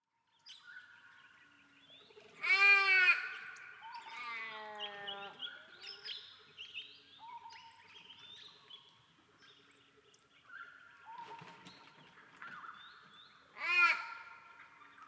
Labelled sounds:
Australian Raven (Corvus coronoides)
- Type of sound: call
- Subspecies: coronoides
- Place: The Pilliga, New South Wales, Australia
- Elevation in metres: 320
- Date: 2020-06-27 08:30